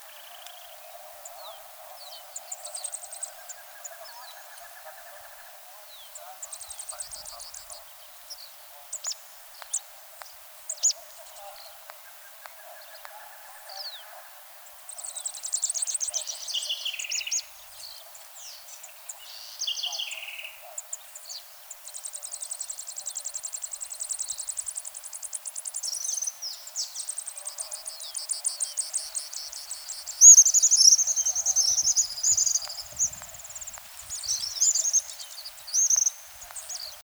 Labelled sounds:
Grassland Yellow Finch (Sicalis luteola)
- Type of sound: song